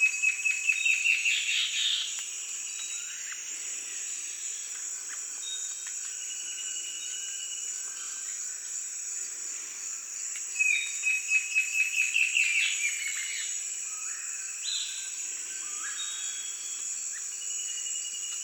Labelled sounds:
Spix's Warbling Antbird (Hypocnemis striata)
- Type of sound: song